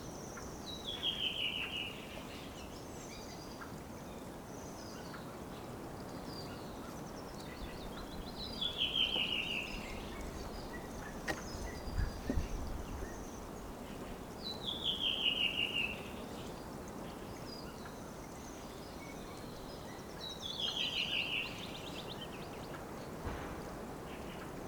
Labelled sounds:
Redwing (Turdus iliacus)
- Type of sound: song